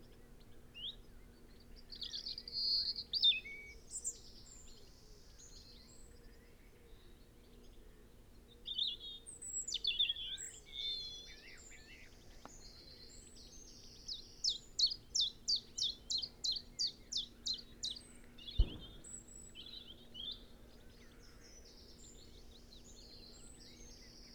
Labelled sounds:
European Robin (Erithacus rubecula)
- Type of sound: song